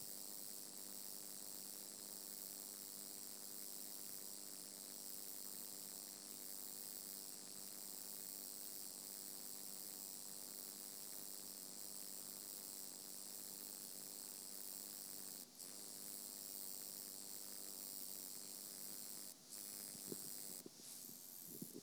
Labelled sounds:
Roesel’s Bush-cricket (Roeseliana roeselii)
- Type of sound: calling song